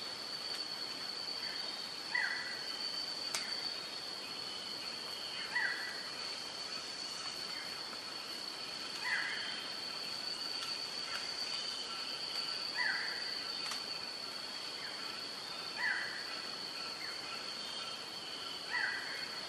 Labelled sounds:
Barred Forest Falcon (Micrastur ruficollis)
- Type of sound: song